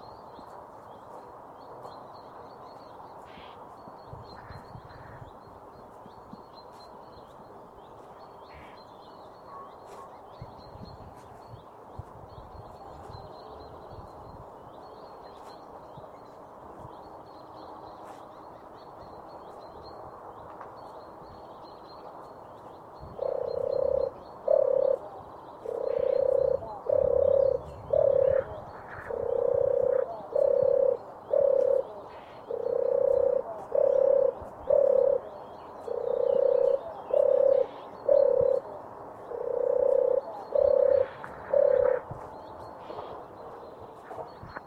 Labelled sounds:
European Turtle Dove (Streptopelia turtur)
- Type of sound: song